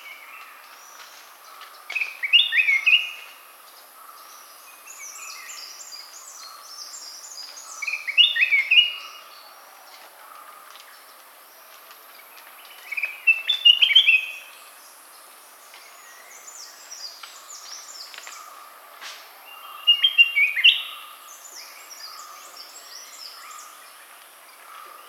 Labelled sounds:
Flame-throated Bulbul (Rubigula gularis)
- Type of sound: song